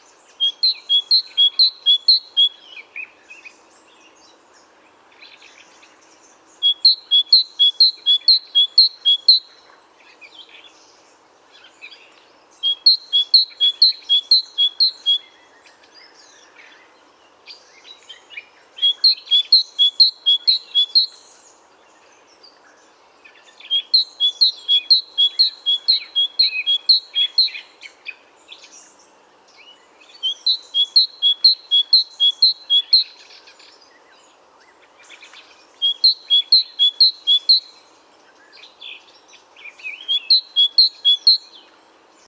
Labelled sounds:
Great Tit (Parus major)
- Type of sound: song